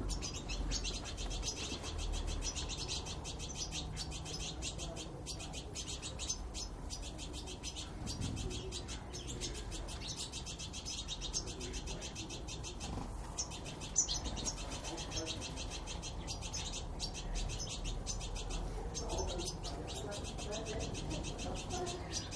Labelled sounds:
European Goldfinch (Carduelis carduelis)